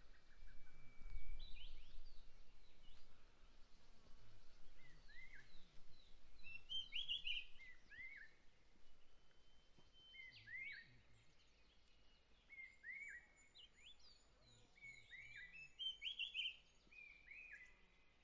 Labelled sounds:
Dusky Fulvetta (Schoeniparus brunneus)
- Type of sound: song